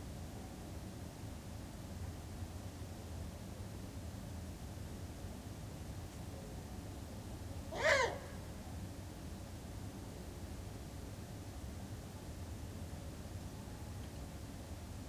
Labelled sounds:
Eurasian Eagle-Owl (Bubo bubo)